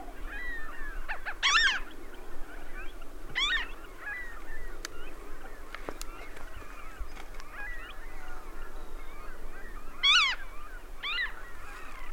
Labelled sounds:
Franklin's Gull (Leucophaeus pipixcan)
- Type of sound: Recorded on a Marantz PMD661 recorder using a Sennheiser ME66 microphone. playback-used:no